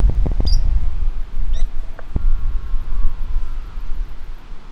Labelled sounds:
Three-banded Plover (Charadrius tricollaris)
- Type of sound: call
- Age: adult
- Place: Antsiranana Urban, Antsiranana Province, Madagascar
- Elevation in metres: 2
- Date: 2020-08-25 16:30